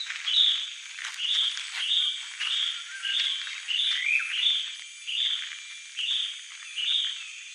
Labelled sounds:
Yellow-bellied Bulbul (Alophoixus phaeocephalus)
- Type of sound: song
- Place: Panti Bird Sanctuary, Johor, Malaysia
- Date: 2018-04-07 09:38